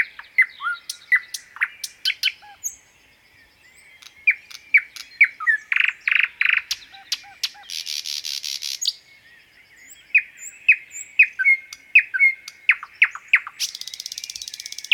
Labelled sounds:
Thrush Nightingale (Luscinia luscinia)
- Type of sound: song